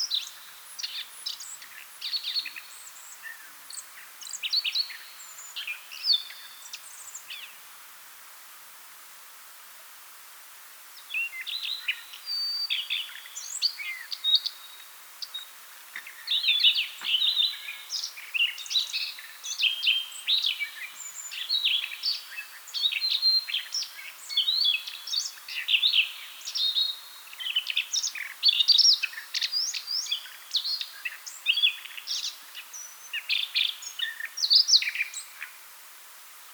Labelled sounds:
Siberian Rubythroat (Calliope calliope)
- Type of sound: song